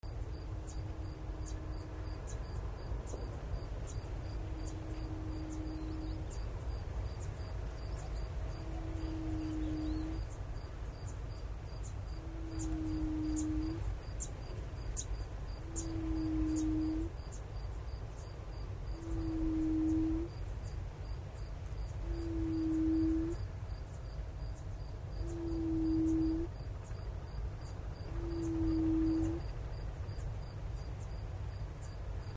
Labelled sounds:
Common Buttonquail (Turnix sylvaticus)
- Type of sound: song
- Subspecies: sylvaticus
- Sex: female
- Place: sidi moussa-oualidia, el jadida, marruecos, Morocco
- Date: 2017-06-23
- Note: Sesión 20 de canto de una hembra. En esta ocasión sólo conseguí grabar de cerca uno de los ejemplares y no los dos. Volví a repetir localidad en la parcela donde grabé el día 21 de junio pues se dio la peculiar circunstancia de que había dos hembras de torillo cantando a la vez pues sus territorios eran anexos. Coloqué dos grabadoras intentando que cada uno de los aparatos coincidieran cerca del cantadero de cada uno de los ejemplares. Por desgracia hay motores de gasolina cercanos que los lugareños utilizan para accionar bombas de agua con las que regar sus parcelas de cultivo, pero el audio tiene el suficiente interés ornitológico como para subirlo a la web aun con un fuerte filtraje el cual, por otra parte, no parece afectar al canto demasiado debido a su concreto rango de frecuencia sonora. El torillo andaluz tiene una interesante inversión en los papeles sexuales poco frecuente en las aves, ya que la hembra, que es más colorida y casi un tercio mayor que el macho, canta y defiende el territorio mientras que él es quien incuba y cuida de los polluelos